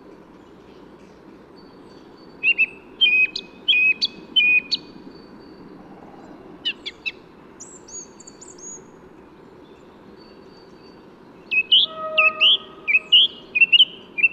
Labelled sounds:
Song Thrush (Turdus philomelos)
- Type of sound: song